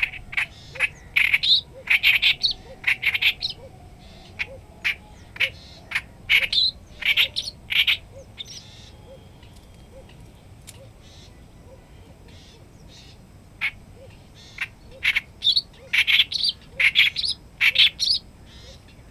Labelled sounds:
Clamorous Reed Warbler (Acrocephalus stentoreus)
- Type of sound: call